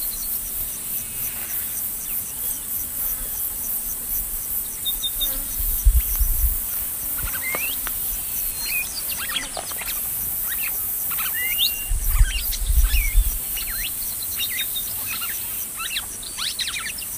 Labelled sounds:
Red-crested Cardinal (Paroaria coronata)
- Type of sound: song